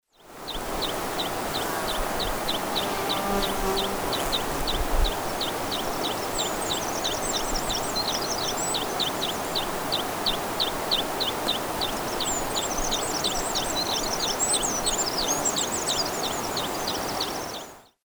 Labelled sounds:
Alpine Accentor (Prunella collaris)
- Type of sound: call
- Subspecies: fennelli
- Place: Yushan National Park, Taiwan
- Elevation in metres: 3600
- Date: 2010-06-30 08:00